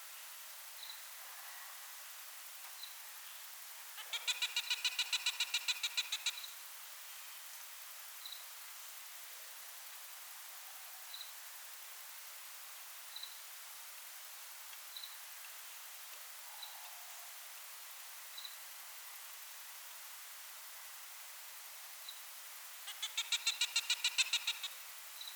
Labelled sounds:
Cooper's Hawk (Accipiter cooperii)